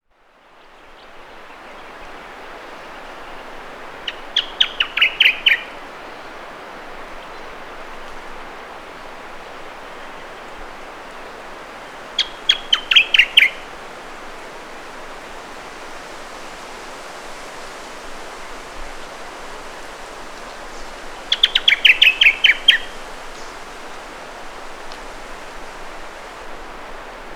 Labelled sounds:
Yellow-faced Honeyeater (Caligavis chrysops)
- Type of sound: call
- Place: Davies Creek National Park (near Koah), Mareeba Shire, Queensland, Australia
- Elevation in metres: 550
- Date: 2012-12-01 08:00